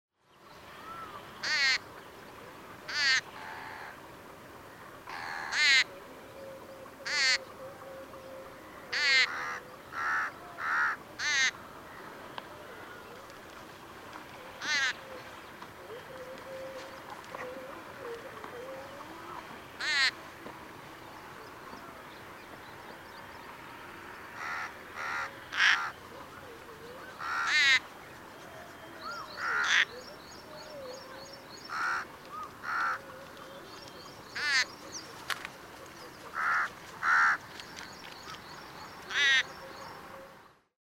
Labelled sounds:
Large Grey Babbler (Argya malcolmi)
- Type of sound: call
- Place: Bharatpur, Rajasthan, India
- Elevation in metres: 180
- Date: 2019-02-20 09:00